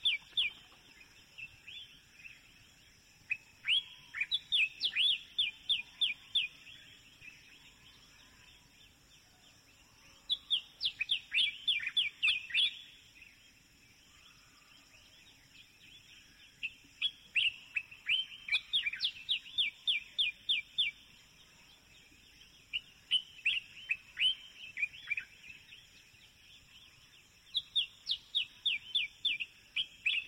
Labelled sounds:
Splendid Sunbird (Cinnyris coccinigastrus)
- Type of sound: song